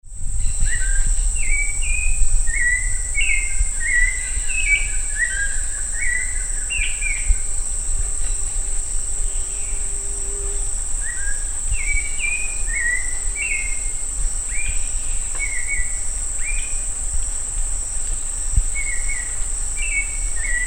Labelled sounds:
Hauxwell's Thrush (Turdus hauxwelli)
- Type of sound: song
- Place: ARCC, Madre de Dios, Peru
- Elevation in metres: 150
- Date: 2009-07-28 15:55